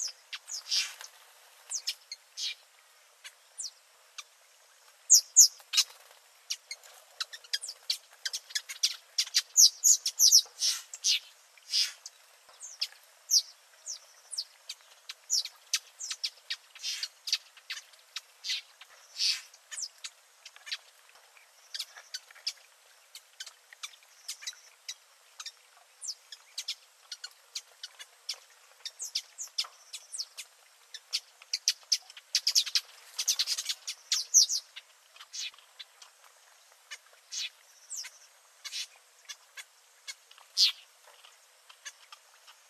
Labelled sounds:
Black-headed Weaver (Ploceus melanocephalus)